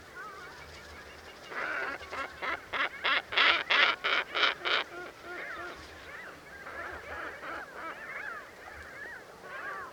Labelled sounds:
Glossy Ibis (Plegadis falcinellus)
- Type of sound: call, flight call
- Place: Camargue Natural Regional Park (near Arles), Bouches-du-Rhône, Provence-Alpes-Côte d'Azur, France
- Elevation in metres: 0
- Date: 2021-03-28 12:30